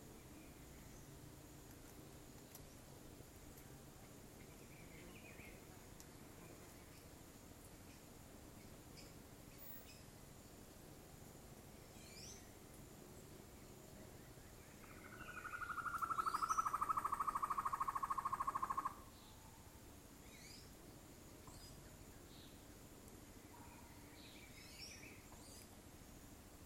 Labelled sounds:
Masked Antpitta (Hylopezus auricularis)
- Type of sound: song